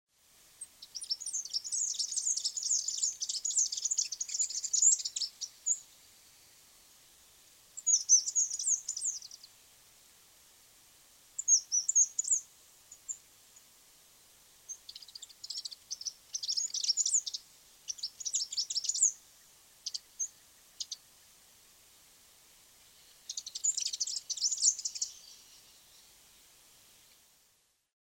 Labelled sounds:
Chestnut-vented Conebill (Conirostrum speciosum)
- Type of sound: song
- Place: Serrania de Acambuco (Finca Falcon), Tartagal, Salta, Argentina